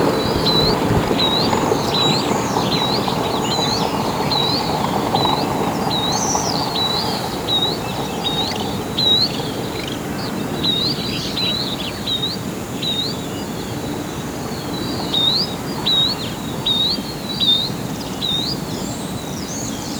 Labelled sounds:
Anteater Chat (Myrmecocichla aethiops)
- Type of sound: call, song
- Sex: male
- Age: adult
- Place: Hells Gate National Park (near Sulmac Village), Naivasha, Nakuru County, Kenya
- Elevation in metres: 1900
- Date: 2023-06-13 08:00